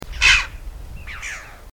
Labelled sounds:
Red-billed Chough (Pyrrhocorax pyrrhocorax)
- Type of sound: call
- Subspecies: barbarus
- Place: Oukaimeden, High Atlas, Morocco
- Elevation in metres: 2700
- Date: 2009-02-22 08:00